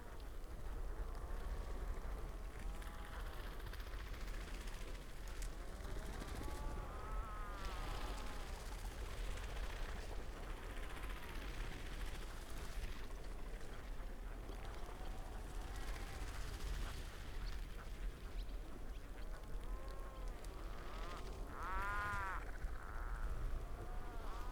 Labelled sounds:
Atlantic Puffin (Fratercula arctica)
- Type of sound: call